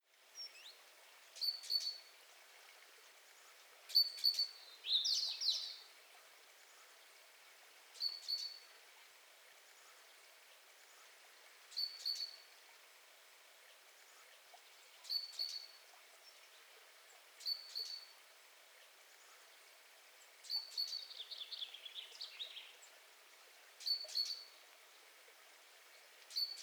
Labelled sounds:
Great Tit (Parus major)
- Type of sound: call
- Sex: male
- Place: Underhill Farm, Peak National Park, Staffordshire, England, United Kingdom
- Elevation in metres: 340
- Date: 2018-04-13 12:30